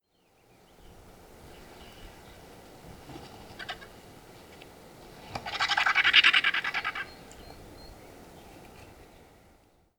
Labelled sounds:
Griffon Vulture (Gyps fulvus)
- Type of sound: call
- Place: Valle de Escuain, Huesca, Aragón, Spain
- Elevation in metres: 1400
- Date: 2021-05-25 12:30
- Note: Noise-reduction -5db Normalized -6db